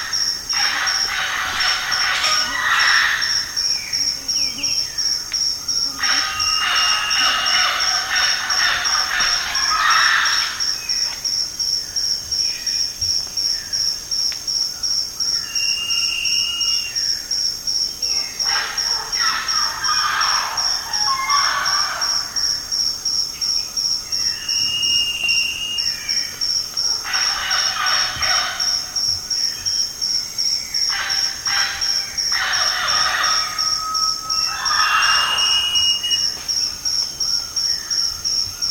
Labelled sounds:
Great Jacamar (Jacamerops aureus)